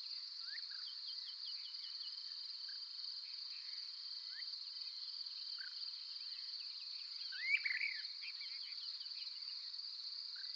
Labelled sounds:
Brown-crested Flycatcher (Myiarchus tyrannulus)
- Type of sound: dawn song